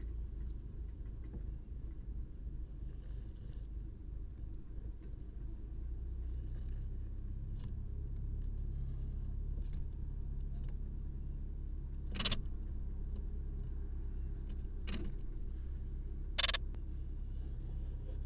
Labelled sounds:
Streak-backed Oriole (Icterus pustulatus)
- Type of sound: call